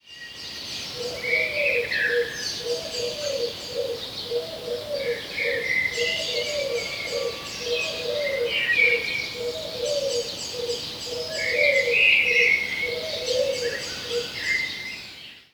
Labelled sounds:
Eurasian Collared Dove (Streptopelia decaocto)
- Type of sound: song
- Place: Santa Maria, Mato Santo Espírito(near Tavira), Tavira, Faro, Portugal
- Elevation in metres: 30
- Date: 2020-03-12 06:22